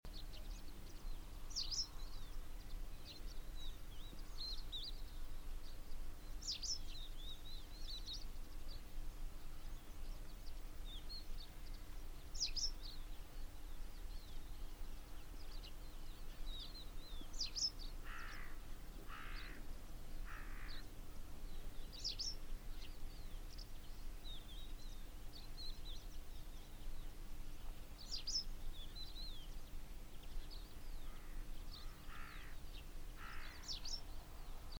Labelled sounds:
White Wagtail (Motacilla alba)
- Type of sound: call
- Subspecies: yarrellii
- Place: Golegã, Golegã, Santarém, Portugal
- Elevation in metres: 20
- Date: 2016-10-22 09:30
- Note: Área agrícola